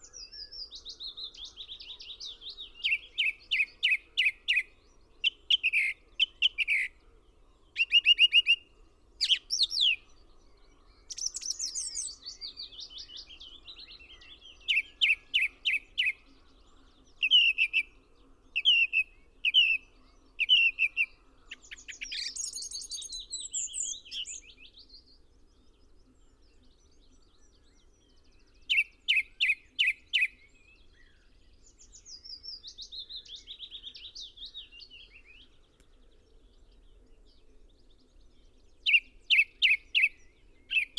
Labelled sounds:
Song Thrush (Turdus philomelos)
- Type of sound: song